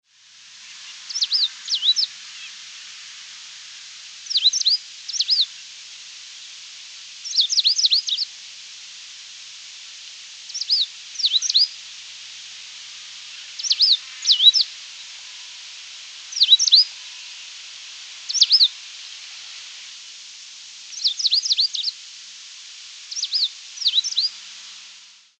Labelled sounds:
Coal-crested Finch (Charitospiza eucosma)
- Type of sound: song
- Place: Chapada Guimaraes, Mato Grosso, Brazil
- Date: 1992-09-12